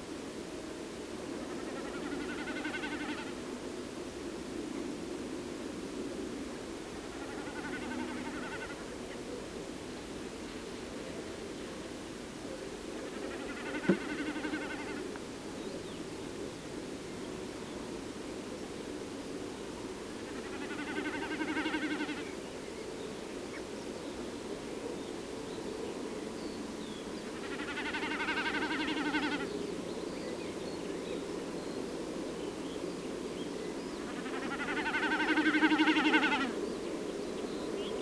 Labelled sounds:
Common Snipe (Gallinago gallinago)